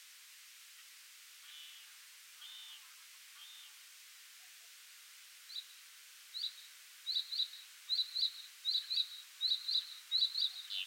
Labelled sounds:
Bluethroat (Luscinia svecica)
- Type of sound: song